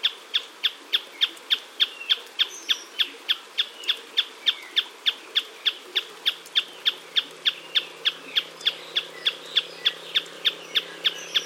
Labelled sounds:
Diamantina Tapaculo (Scytalopus diamantinensis)
- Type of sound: song